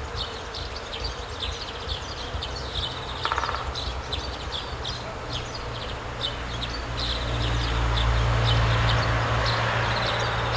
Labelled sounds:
Great Spotted Woodpecker (Dendrocopos major)
- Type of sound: drumming